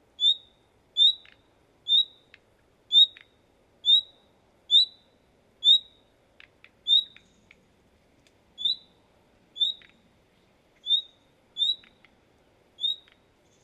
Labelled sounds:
Common Nightingale (Luscinia megarhynchos)
- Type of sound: call